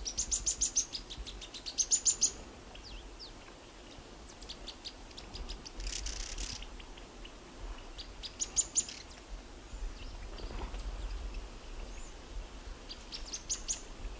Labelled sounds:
Streaked Xenops (Xenops rutilans)